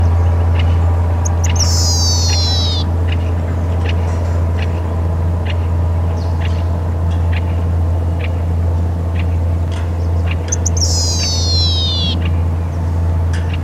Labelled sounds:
Yellowish Pipit (Anthus lutescens)
- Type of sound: song
- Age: adult
- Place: Itacoatiara, Amazonas, Brazil
- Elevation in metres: 20
- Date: 2021-05-20 09:32